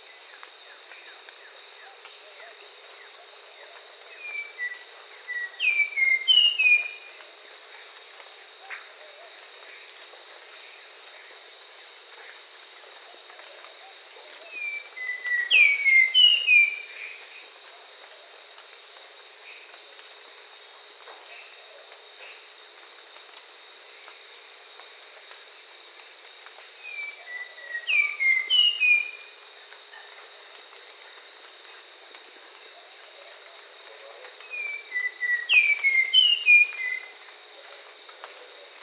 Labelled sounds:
Red-crowned Ant Tanager (Habia rubica)
- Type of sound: song